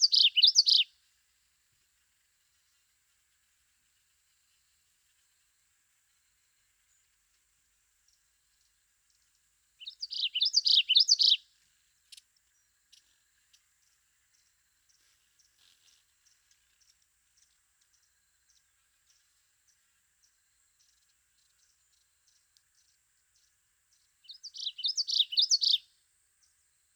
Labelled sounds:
Common Yellowthroat (Geothlypis trichas)
- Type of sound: song